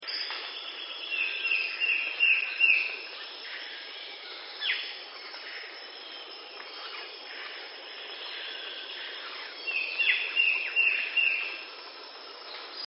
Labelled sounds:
Black-headed Antbird (Percnostola rufifrons)
- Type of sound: song
- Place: Presidente Figueiredo, Amazonas, Brazil
- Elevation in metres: 50
- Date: 2010-07-22 07:00